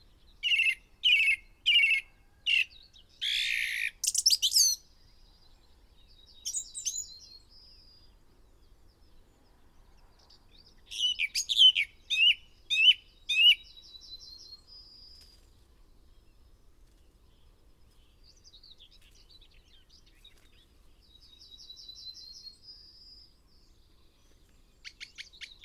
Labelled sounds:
Song Thrush (Turdus philomelos)
- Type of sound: song